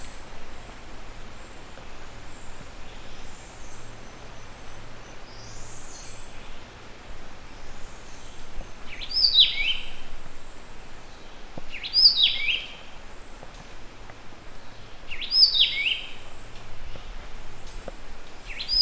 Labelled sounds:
Puerto Rican Vireo (Vireo latimeri)
- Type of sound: song